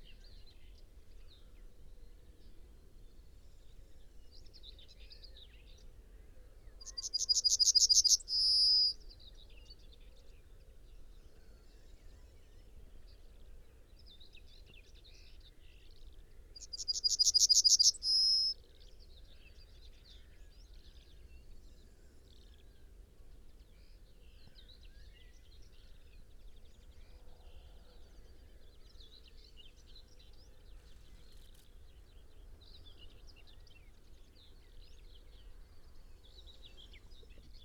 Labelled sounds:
Yellowhammer (Emberiza citrinella)
- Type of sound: song